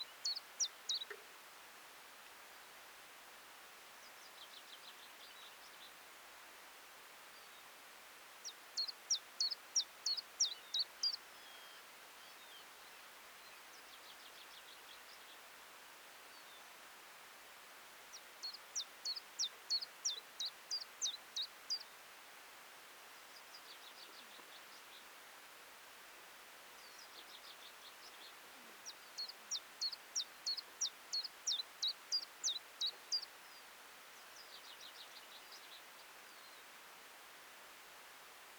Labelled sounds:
Common Chiffchaff (Phylloscopus collybita)
- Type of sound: song